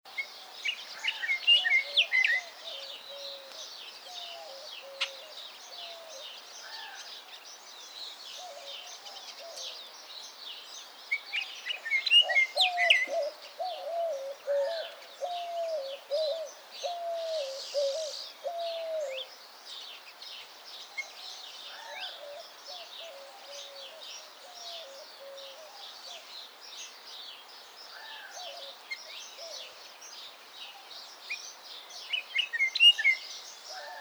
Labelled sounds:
Scott's Oriole (Icterus parisorum)
- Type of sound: song
- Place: Portal, Arizona, United States
- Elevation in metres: 1400
- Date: 2013-03-23 06:54